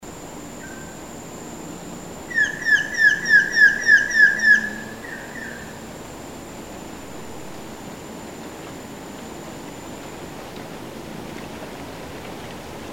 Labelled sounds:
Scarlet-rumped Cacique (Cacicus microrhynchus)
- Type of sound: duet
- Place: Pichincha: Río Guaycuyacu, Ecuador
- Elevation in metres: 550
- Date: 2019-09-27 11:45